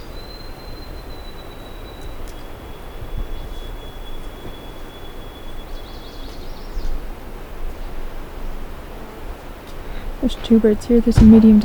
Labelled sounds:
White-throated Sparrow (Zonotrichia albicollis)
- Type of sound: song